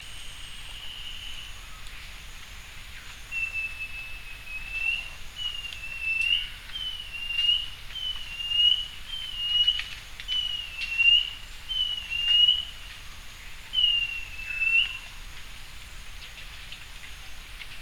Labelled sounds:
Cinereous Mourner (Laniocera hypopyrra)
- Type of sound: song
- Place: Rio Cristalino Jungle Lodge, Mato Grosso, Brazil
- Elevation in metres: 200
- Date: 2005-07-21 12:00
- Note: ID certainty 100%. (Archiv. tape 372 side B track 22 seq. A)